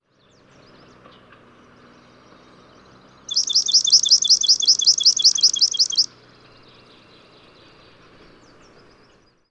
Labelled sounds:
Swamp Sparrow (Melospiza georgiana)
- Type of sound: song
- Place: South River, Newfoundland and Labrador, Canada
- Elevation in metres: 20
- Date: 2011-06-01 09:43